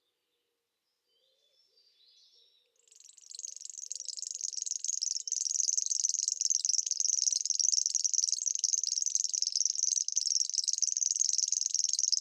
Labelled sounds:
Common Grasshopper Warbler (Locustella naevia)